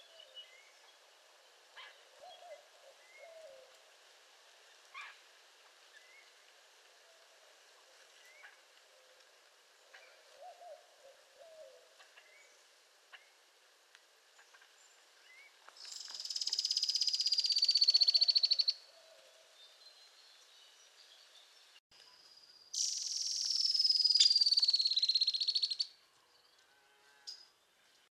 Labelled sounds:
White-striped Woodcreeper (Lepidocolaptes leucogaster)
- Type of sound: song